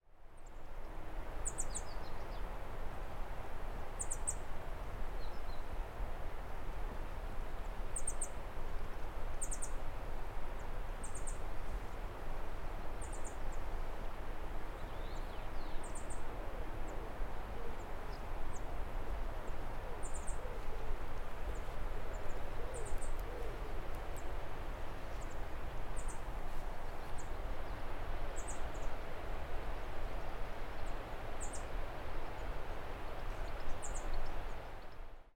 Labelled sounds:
Rock Bunting (Emberiza cia)
- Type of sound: call
- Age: juvenile
- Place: Ala Archa NP, Chuy Province, Kyrgyzstan
- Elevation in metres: 2500
- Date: 2022-07-13 07:00
- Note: Quiet calls from close juvenile on ground; several adults nearby